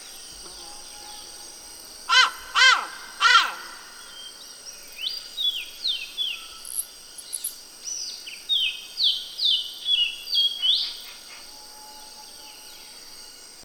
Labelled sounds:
White-billed Crow (Corvus woodfordi)
- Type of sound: call